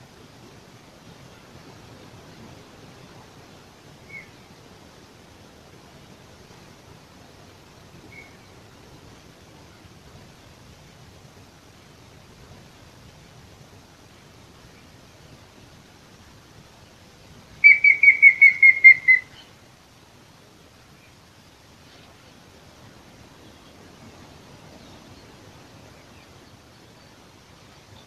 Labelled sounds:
Grey-headed Woodpecker (Picus canus)
- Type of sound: song